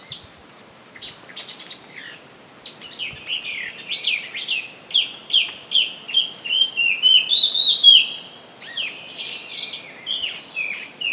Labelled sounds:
Spot-throated Babbler (Pellorneum albiventre)
- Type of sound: song
- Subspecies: cinnamomeum
- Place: Doi Lang, Fang District, Chiang Mai, Thailand
- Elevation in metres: 1600
- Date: 2014-07-21 11:45